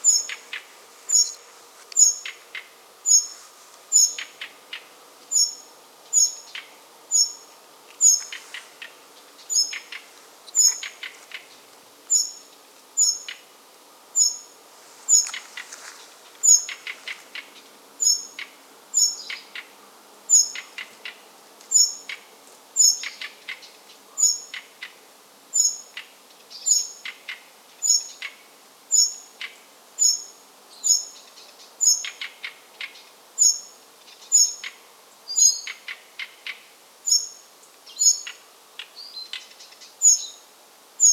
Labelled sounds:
White-throated Rock Thrush (Monticola gularis)
- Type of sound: alarm call